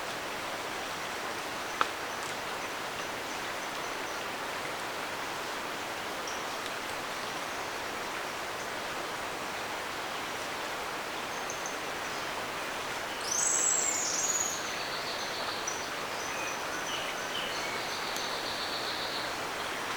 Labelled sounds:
Spotted Barbtail (Premnoplex brunnescens)
- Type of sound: song